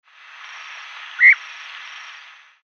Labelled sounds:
Streamer-tailed Tyrant (Gubernetes yetapa)
- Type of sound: song
- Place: Serra da Canastra, Minas Gerais, Brazil